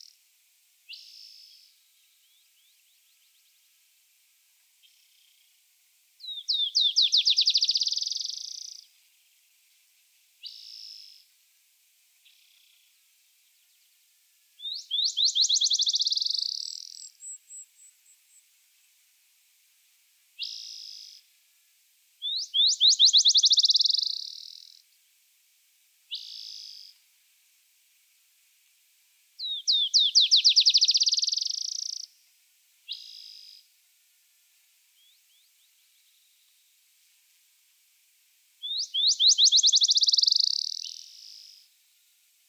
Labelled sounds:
Black-chinned Sparrow (Spizella atrogularis)
- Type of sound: song